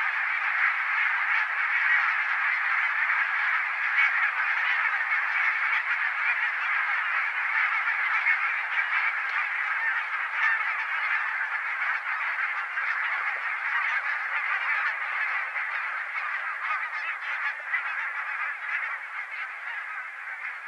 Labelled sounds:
Barnacle Goose (Branta leucopsis)
- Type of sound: flight call